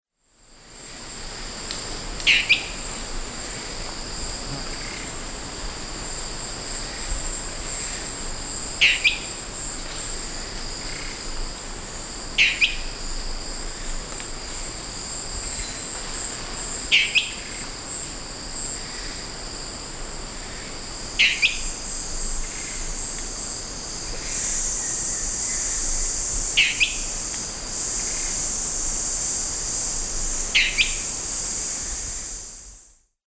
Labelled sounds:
Dwarf Tyrant-Manakin (Tyranneutes stolzmanni)
- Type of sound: song
- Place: Sucumbíos: 'Sacha Lodge', n bank Río Napo, Ecuador
- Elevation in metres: 220